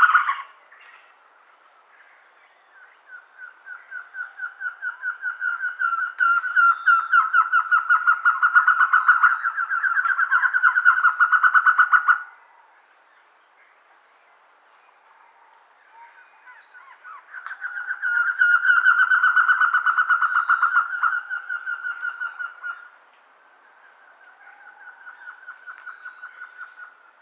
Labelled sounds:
White-tailed Trogon (Trogon chionurus)
- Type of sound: song